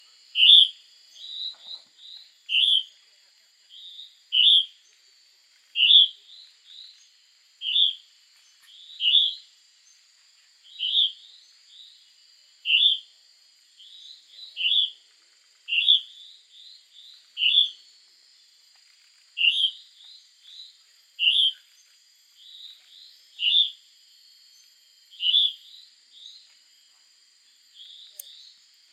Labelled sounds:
Yellow-bellied Bulbul (Alophoixus phaeocephalus)
- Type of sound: call, duet
- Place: Panti Bird Sanctuary, Johor, Malaysia
- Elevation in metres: 10
- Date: 2023-06-11 11:30